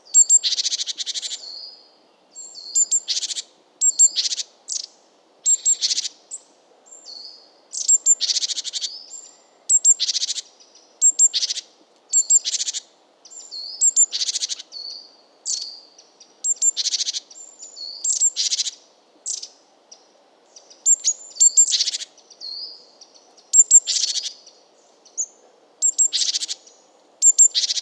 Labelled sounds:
Great Tit (Parus major)
- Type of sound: song